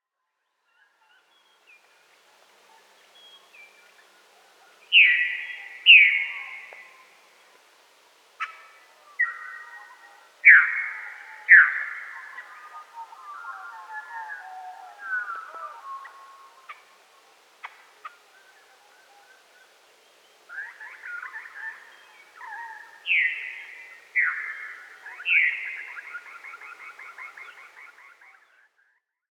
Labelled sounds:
White-eared Honeyeater (Nesoptilotis leucotis)
- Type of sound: song
- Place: Mount Moffatt, Maranoa Regional, Queensland, Australia
- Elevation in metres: 650
- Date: 2018-08-22 06:30